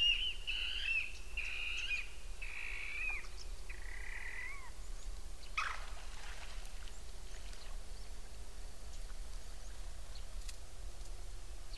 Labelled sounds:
Common Moorhen (Gallinula chloropus)
- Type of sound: call